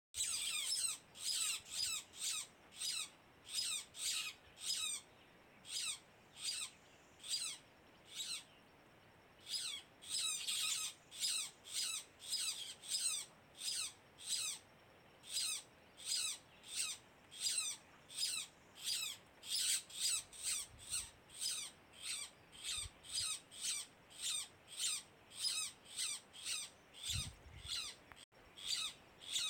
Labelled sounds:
Magpie Shrike (Urolestes melanoleucus)
- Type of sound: begging call, call
- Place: Oliver's camp, Tarangire NP, Tanzania
- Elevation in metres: 1100
- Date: 2020-02-19 11:37